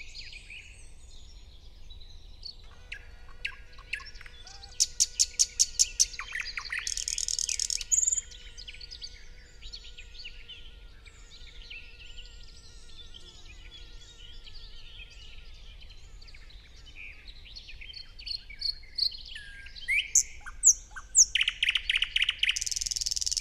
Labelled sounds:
Thrush Nightingale (Luscinia luscinia)
- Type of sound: song